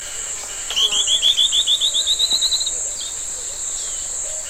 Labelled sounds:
Cinereous Becard (Pachyramphus rufus)
- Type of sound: song
- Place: Rio Sarare/Rio Burguita, Apure, Venezuela
- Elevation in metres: 0
- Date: 1996-12-29 06:00
- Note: ID certainty 100%. (Archiv. tape 51 side A track 37 seq. A)